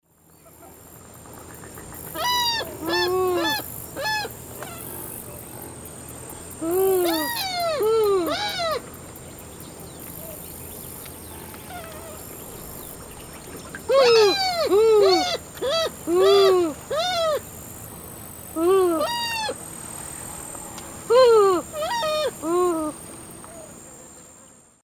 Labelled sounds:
Purple Gallinule (Porphyrio martinica)
- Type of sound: calls
- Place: Manabí: La Segua marsh (Chone lakes), Ecuador
- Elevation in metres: 20
- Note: Moore et al. 2013: Bird Sounds of Ecuador DVD Group of 5 agitated birds. Edited